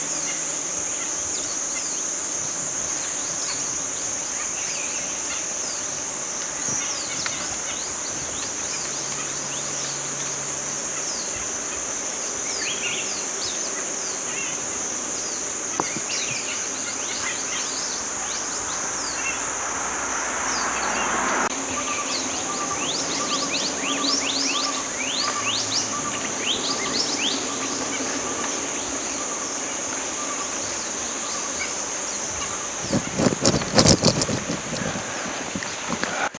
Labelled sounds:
Grey-eyed Bulbul (Iole propinqua)
- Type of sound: call